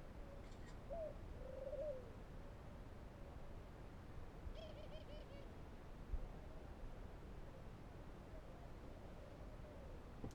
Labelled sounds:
African Collared Dove (Streptopelia roseogrisea)